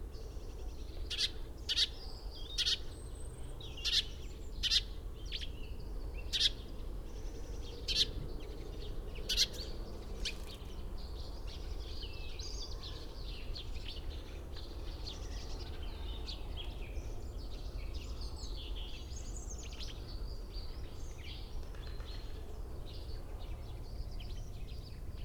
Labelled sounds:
Eurasian Tree Sparrow (Passer montanus)
- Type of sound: call
- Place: Ryedale District (near West Lutton), North Yorkshire, England, United Kingdom
- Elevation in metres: 100
- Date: 2018-02-07 07:26